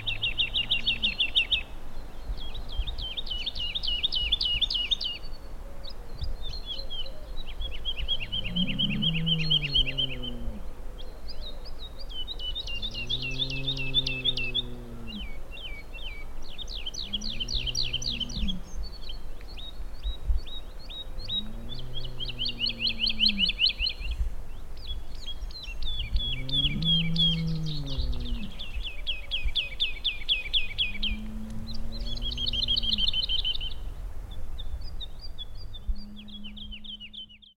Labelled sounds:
Woodlark (Lullula arborea)
- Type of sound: song